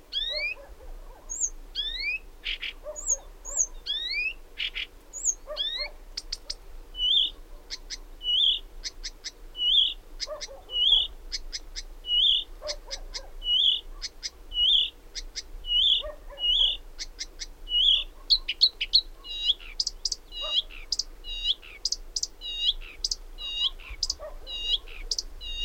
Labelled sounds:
Blyth's Reed Warbler (Acrocephalus dumetorum)
- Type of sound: song